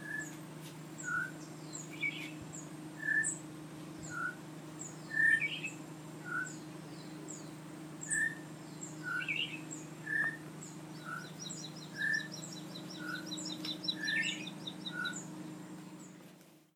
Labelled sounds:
Red-capped Robin-Chat (Cossypha natalensis)
- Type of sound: song
- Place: Chale Island, Kwale, Kenya
- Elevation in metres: 10
- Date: 2017-07-24 08:13